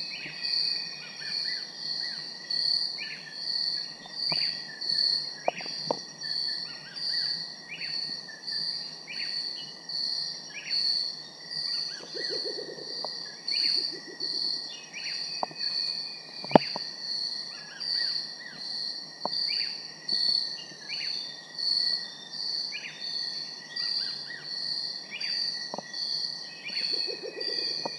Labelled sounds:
Tawny-browed Owl (Pulsatrix koeniswaldiana)